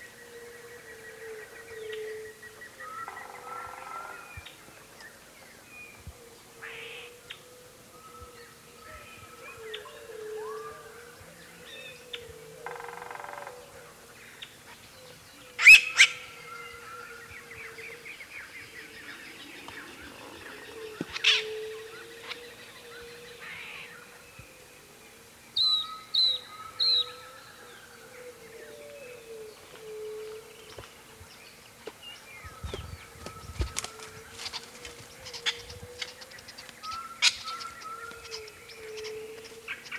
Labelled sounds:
Pale-crested Woodpecker (Celeus lugubris)